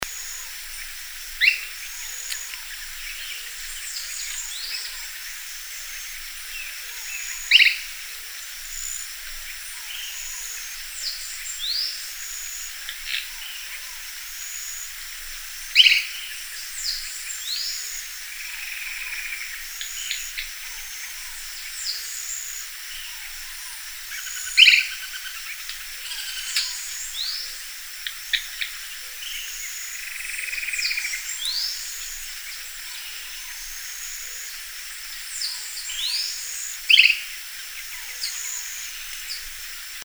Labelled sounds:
Stripe-necked Tody-Tyrant (Hemitriccus striaticollis)
- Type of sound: canto
- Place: Área 6 - Consultoria Terracal, Guadalupe-PI, Piauí, Brazil
- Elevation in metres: 155
- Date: 2015-03-17 09:20
- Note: remarks:Fotografia; habitat:Cerrado/Caatinga; recorder:Sony PCM-M10; microphone:Sennheiser ME-066; volume setting:5.; weather:Nublado